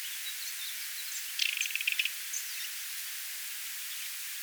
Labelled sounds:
Belted Kingfisher (Megaceryle alcyon)
- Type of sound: call
- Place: Mx, Distrito Federal, Xochimilco, Mexico
- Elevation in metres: 2200
- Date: 2020-10-03 07:30